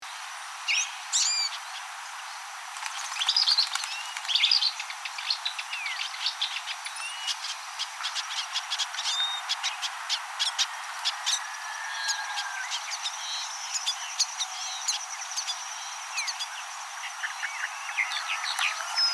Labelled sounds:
Saffron Siskin (Spinus siemiradzkii)
- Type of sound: call
- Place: Ayampe, Manabi, Ecuador
- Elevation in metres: 50
- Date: 2008-01-15 17:30
- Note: calls from a flock of about six birds